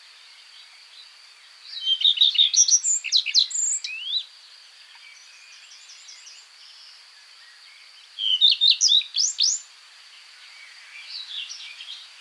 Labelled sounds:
Common Redstart (Phoenicurus phoenicurus)
- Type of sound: song